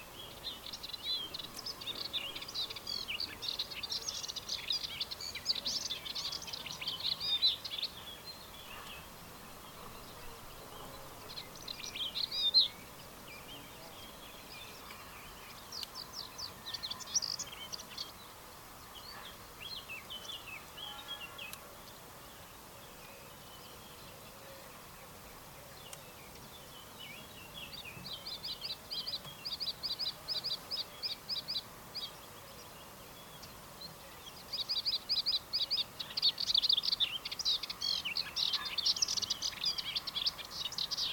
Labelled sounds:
Melodious Warbler (Hippolais polyglotta)
- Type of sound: song